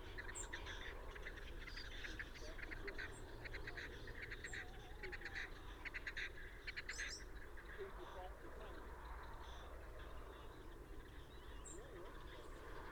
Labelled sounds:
Red-legged Partridge (Alectoris rufa)